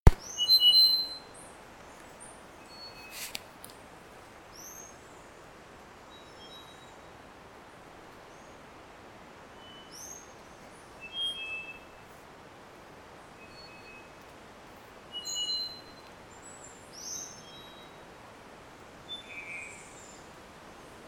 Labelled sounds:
Black-faced Solitaire (Myadestes melanops)
- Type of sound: song
- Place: Bosque de Paz Biological Reserve, Costa Rica
- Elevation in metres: 1500
- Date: 2019-03-12 07:30